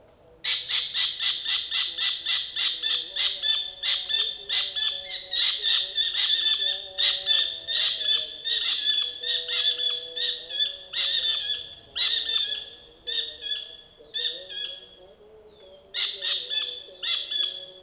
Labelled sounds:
Collared Kingfisher (Todiramphus chloris)
- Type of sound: call, duet
- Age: adult
- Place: Kuala Selangor Nature Park (near Kuala Selangor), Selangor, Malaysia
- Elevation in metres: 10
- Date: 2020-03-03 19:00